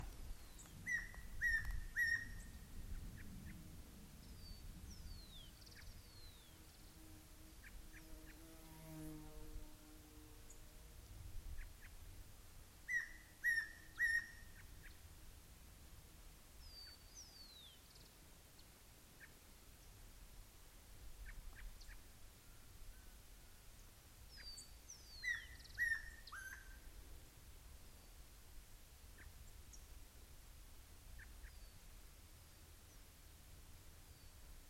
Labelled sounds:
Tawny Antpitta (Grallaria quitensis)
- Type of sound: song
- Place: above Santiago de Alambi, Pichincha, Ecuador
- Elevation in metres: 3414
- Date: 2011-03-17 13:51